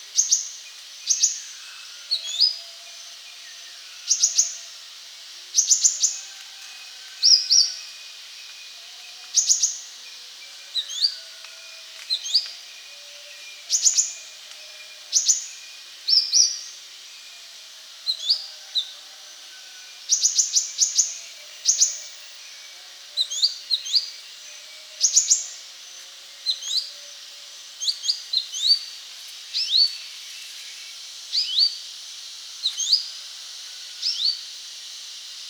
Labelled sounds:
Purple-throated Sunbird (Leptocoma sperata)